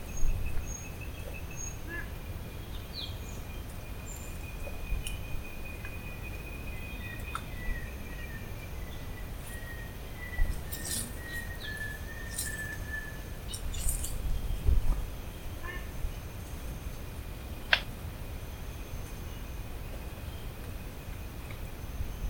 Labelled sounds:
Yellow-casqued Hornbill (Ceratogymna elata)
- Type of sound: call
- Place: Tiwai Island Wildlife Sanctuary, Sierra Leone
- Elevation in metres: 130
- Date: 2022-12-05 08:00